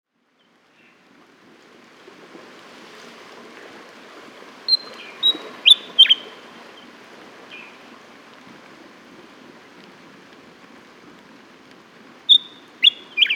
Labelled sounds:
Willie Wagtail (Rhipidura leucophrys)
- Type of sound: song
- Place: Waigeo, Raja Ampat Islands, West Papua, Indonesia
- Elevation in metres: 750
- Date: 2014-12-30 07:11